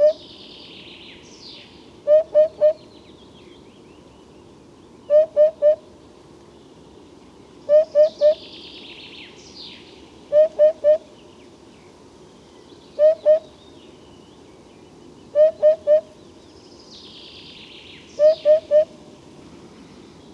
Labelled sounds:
Eurasian Hoopoe (Upupa epops)
- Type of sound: song